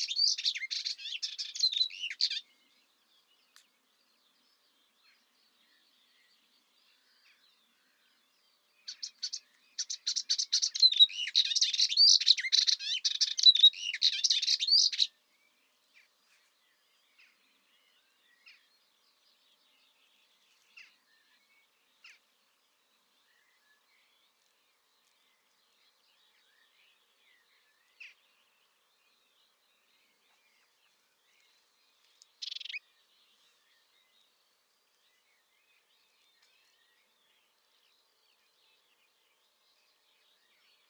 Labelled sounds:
Melodious Warbler (Hippolais polyglotta)
- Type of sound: song